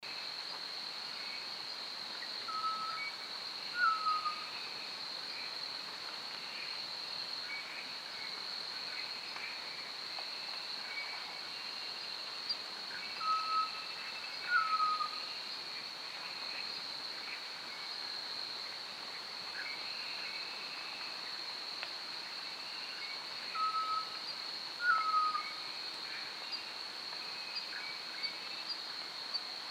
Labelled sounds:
Mindanao Scops Owl (Otus mirus)
- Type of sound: song
- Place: New Bataan, Compostela Valley, Davao Region, Philippines
- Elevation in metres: 1100
- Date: 2020-02-15 05:00